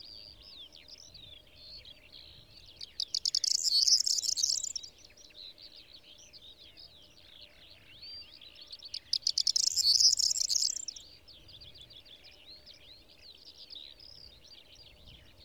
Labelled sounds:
Corn Bunting (Emberiza calandra)
- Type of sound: song